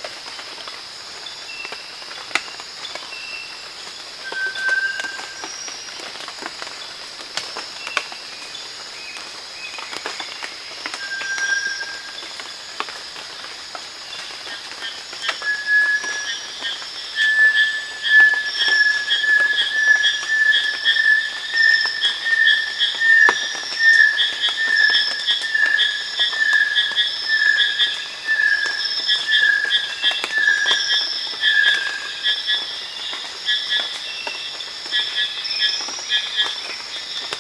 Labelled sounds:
Rusty Tinamou (Crypturellus brevirostris)
- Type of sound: song